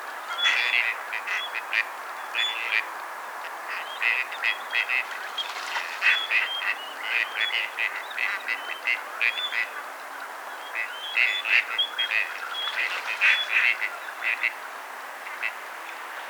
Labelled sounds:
Gadwall (Mareca strepera)
- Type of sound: alarm call, call
- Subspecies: strepera
- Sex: female, male
- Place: Val-de-Reuil, Eure, Normandie, France
- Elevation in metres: 10
- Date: 2018-01-02 08:00